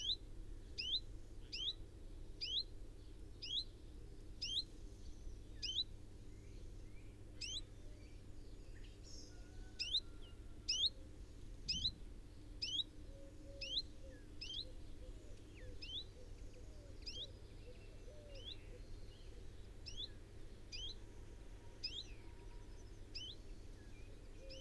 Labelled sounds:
Common Chiffchaff (Phylloscopus collybita)
- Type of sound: call
- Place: Ryedale District (near Helperthorpe), North Yorkshire, England, United Kingdom
- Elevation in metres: 80
- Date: 2016-07-17 06:11